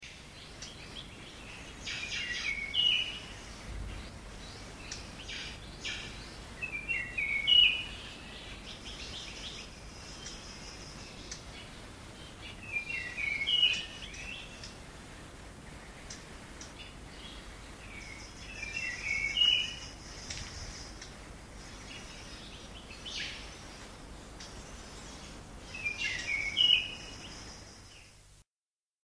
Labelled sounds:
Dapple-throat (Arcanator orostruthus)
- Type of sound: song
- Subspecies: sanjei
- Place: Ndundulu, Udzungwa Mts, Iringa Region, Tanzania
- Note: Genus is Arcanator (not Modulatrix)